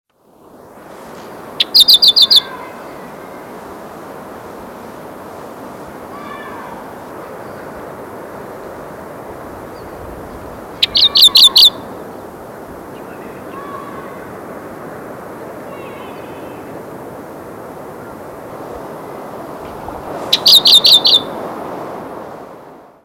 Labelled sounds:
Sulphur-bellied Warbler (Phylloscopus griseolus)
- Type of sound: song
- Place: Naltar, Pakistan
- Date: 2001-06-10